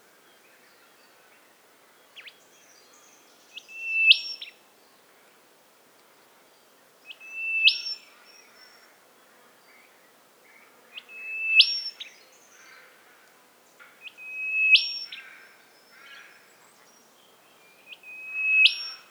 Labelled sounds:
Rufous Whistler (Pachycephala rufiventris)
- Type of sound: song